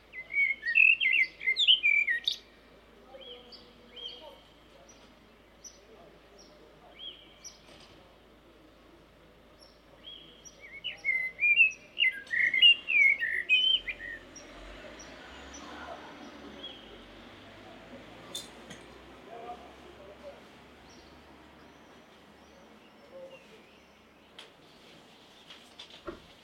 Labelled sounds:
Common Blackbird (Turdus merula)
- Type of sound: song